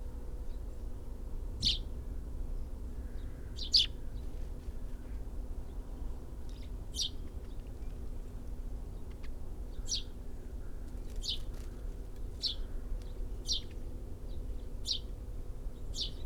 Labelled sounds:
Eurasian Tree Sparrow (Passer montanus)
- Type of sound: call